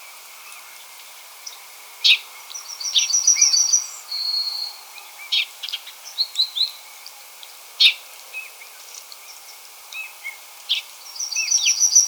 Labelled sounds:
Yellowhammer (Emberiza citrinella)
- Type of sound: song